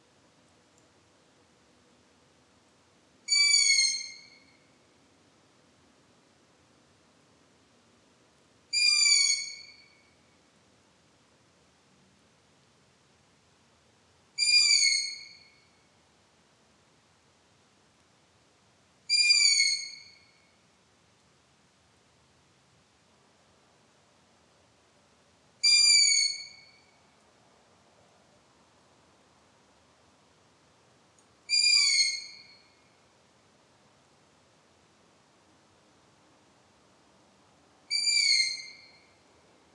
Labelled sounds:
Long-eared Owl (Asio otus)
- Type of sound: begging call